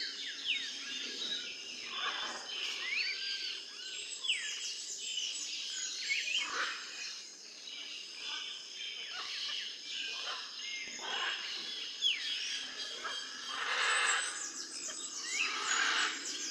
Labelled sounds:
Blue-and-yellow Macaw (Ara ararauna)
- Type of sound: call